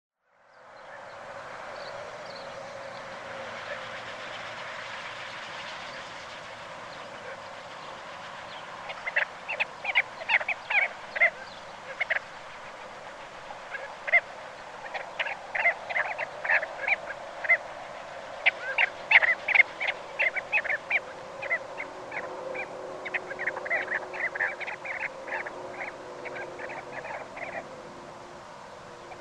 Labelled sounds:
Chestnut-bellied Sandgrouse (Pterocles exustus)
- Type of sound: flight call
- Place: As Salutiyat, Al Wusta Governorate, Oman
- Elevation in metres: 50
- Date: 2023-01-22 09:00